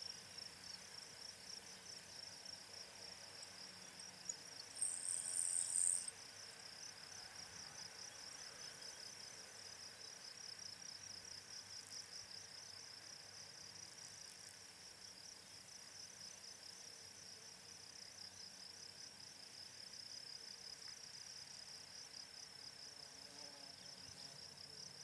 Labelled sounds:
Grasshopper Sparrow (Ammodramus savannarum)
- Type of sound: song